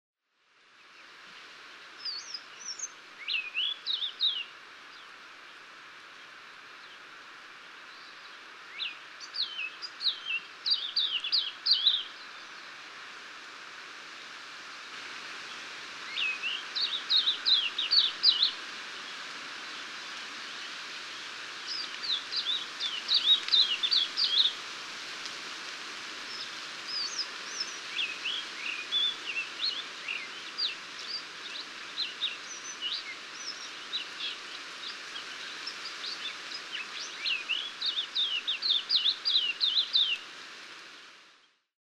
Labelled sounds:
Southern Yellow White-eye (Zosterops anderssoni)
- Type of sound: song
- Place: Mutinondo Wilderness area, Northern Province, Zambia
- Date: 2016-09-13 09:30